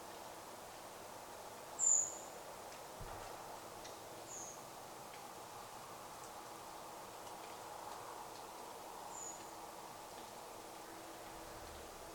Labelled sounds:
Redwing (Turdus iliacus)
- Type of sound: nocturnal flight call
- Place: Hov, Uppsala, Uppsala län, Sweden
- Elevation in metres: 30
- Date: 2022-10-03 05:55